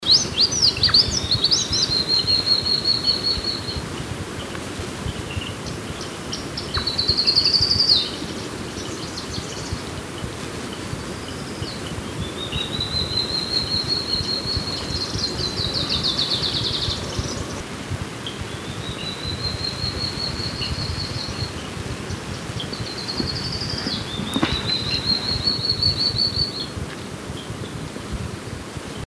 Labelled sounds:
Crescent-faced Antpitta (Grallaricula lineifrons)
- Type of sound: song
- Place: Loja: Cerro Acanamá, Ecuador
- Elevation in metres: 3100
- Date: 1990-09-07